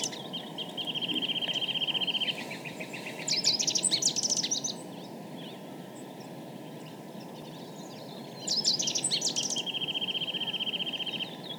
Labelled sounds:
Rufous-crowned Sparrow (Aimophila ruficeps)